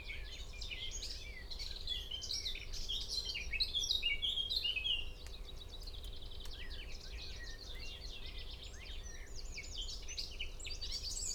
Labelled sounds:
Eurasian Blackcap (Sylvia atricapilla)
- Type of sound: song